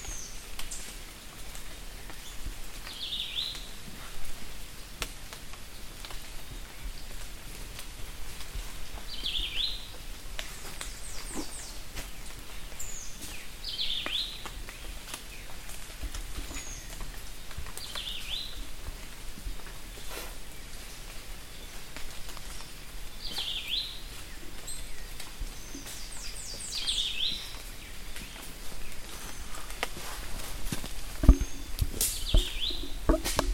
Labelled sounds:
Rufous-naped Greenlet (Pachysylvia semibrunnea)
- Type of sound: song